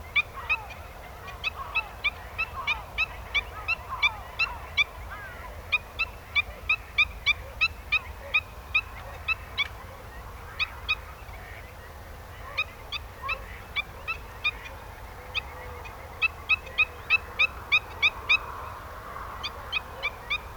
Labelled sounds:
Black-winged Stilt (Himantopus himantopus)
- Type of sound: call